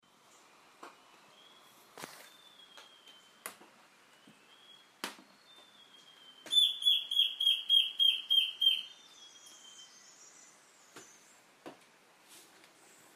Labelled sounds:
Zeledon's Antbird (Percnostola zeledoni)
- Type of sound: song
- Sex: male
- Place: Tandayapa Bird Lodge, Tandayapa Valley, Pichincha, Ecuador
- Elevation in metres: 1700
- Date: 2016-09-27 12:00